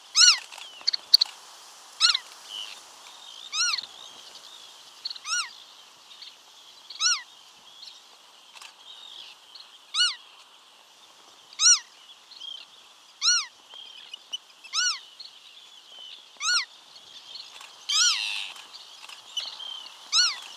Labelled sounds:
Black-tailed Godwit (Limosa limosa)
- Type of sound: alarm call
- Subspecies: islandica
- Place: Rif, Iceland
- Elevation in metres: 10
- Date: 2018-07-17 18:00